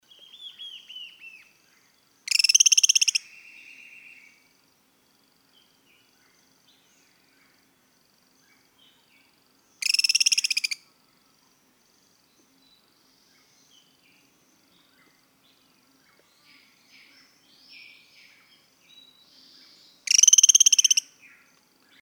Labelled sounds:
Drab-breasted Bamboo Tyrant (Hemitriccus diops)
- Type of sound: song
- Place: Boa Nova, BA - wet forest, Brazil
- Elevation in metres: 825
- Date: 2001-11-08 06:47
- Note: Humid forest with much bamboo